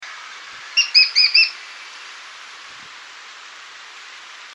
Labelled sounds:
Pearly-vented Tody-Tyrant (Hemitriccus margaritaceiventer)
- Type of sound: song
- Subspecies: auyantepui
- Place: La Escalera, Bolívar, Venezuela
- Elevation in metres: 1400
- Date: 2009-03-21